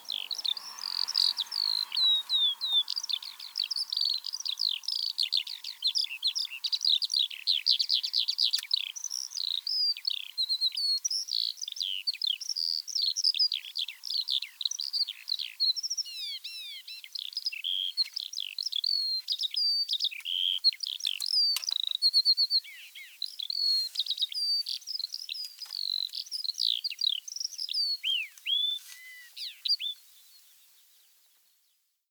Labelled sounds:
Eurasian Skylark (Alauda arvensis)
- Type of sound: song